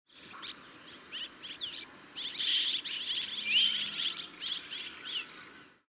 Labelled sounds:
Greater Striped Swallow (Cecropis cucullata)
- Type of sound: call
- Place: Dullstroom area, Mpumalanga, South Africa
- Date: 2013-02-15 06:00